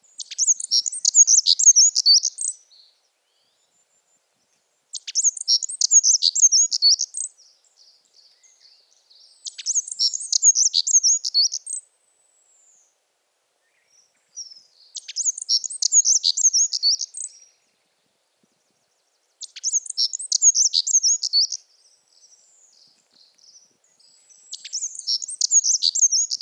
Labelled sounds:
Black-throated Accentor (Prunella atrogularis)
- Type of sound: song
- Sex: male
- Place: Between Observatory and Kosmostansia, Ile-Alatau NP, Almaty, Kazakhstan
- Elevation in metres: 3000
- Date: 2014-05-14 07:30